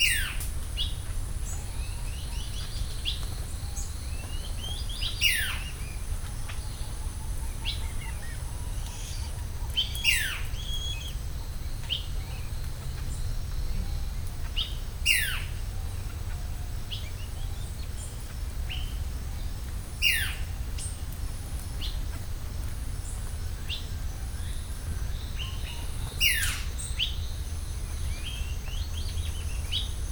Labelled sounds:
Cocoa Woodcreeper (Xiphorhynchus susurrans)
- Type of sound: song